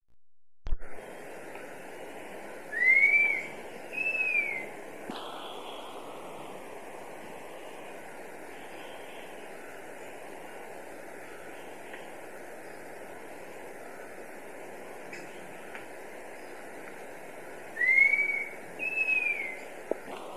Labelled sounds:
Rufous Mourner (Rhytipterna holerythra)
- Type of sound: song
- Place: Fortuna Forest Reserve, Chiriquí, Panama
- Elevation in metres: 1400
- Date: 2010-03-12 16:00
- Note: cut between phrase